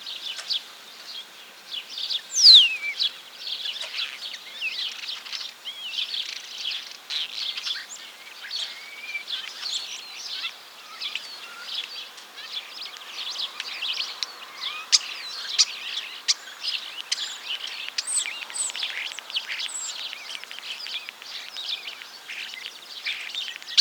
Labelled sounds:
Common Starling (Sturnus vulgaris)
- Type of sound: song